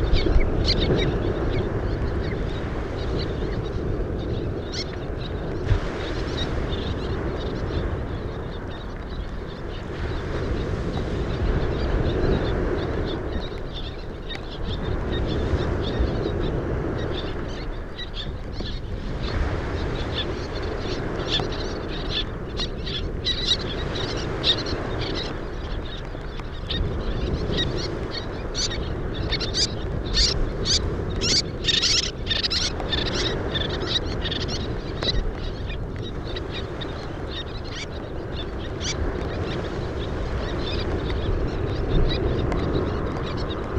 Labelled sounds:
Little Tern (Sternula albifrons)
- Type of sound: call